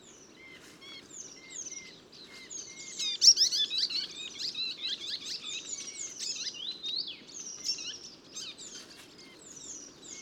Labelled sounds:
Taiwan Yuhina (Yuhina brunneiceps)
- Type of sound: call
- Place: Zhongzhiguan Trail, Taiwan
- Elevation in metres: 2300
- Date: 2021-02-24 16:00